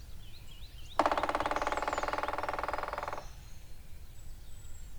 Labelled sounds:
Black Woodpecker (Dryocopus martius)
- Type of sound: drumming
- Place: Groß-Gerau (near Mörfelden-Walldorf), Darmstadt, Hessen, Germany
- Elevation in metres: 100
- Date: 2021-02-20 08:00